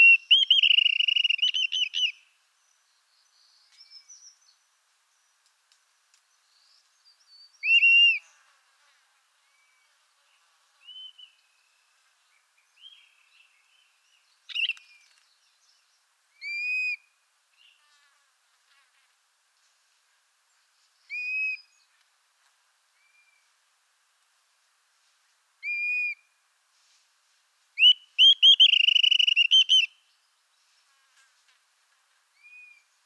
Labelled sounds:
Dusky-capped Flycatcher (Myiarchus tuberculifer)
- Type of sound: call